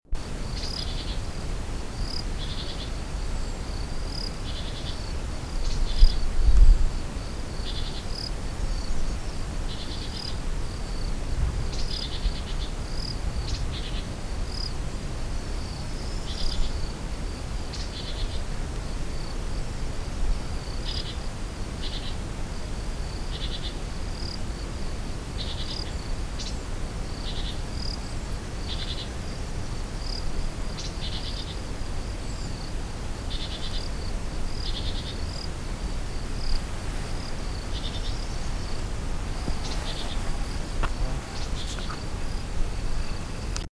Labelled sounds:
Great Tit (Parus major)
- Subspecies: bokharensis
- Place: near Dzhabagly village, southern Kazakhstan province, Kazakhstan
- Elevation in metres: 1150
- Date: 2008-05-18 11:03